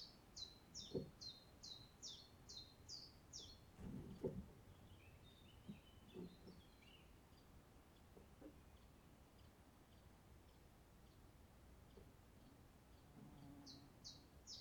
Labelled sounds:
Common Chiffchaff (Phylloscopus collybita)